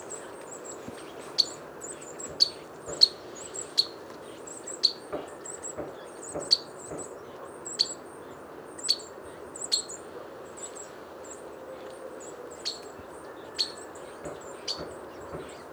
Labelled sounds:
Streaked Tuftedcheek (Pseudocolaptes boissonneautii)
- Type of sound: call
- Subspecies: medianus
- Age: adult, juvenile
- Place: Cresta San Lorenzo, Amazonas, Peru
- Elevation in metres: 3100
- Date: 2022-11-17 09:30